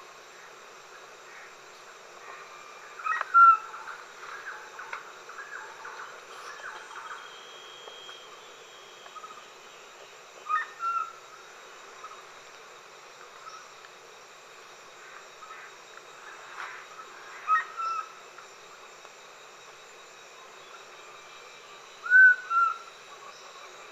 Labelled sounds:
Large-headed Flatbill (Ramphotrigon megacephalum)
- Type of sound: song